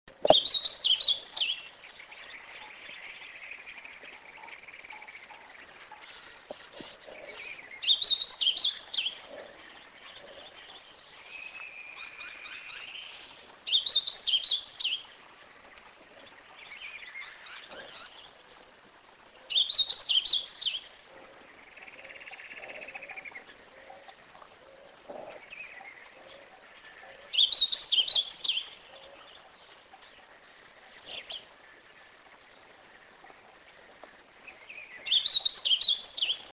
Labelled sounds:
Blackish-blue Seedeater (Amaurospiza moesta)
- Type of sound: song
- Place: Santa Maria do Tocantins, Brazil
- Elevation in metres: 300
- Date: 2007-01-27